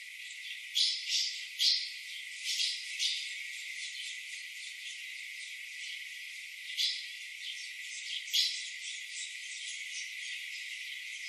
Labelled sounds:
Common House Martin (Delichon urbicum)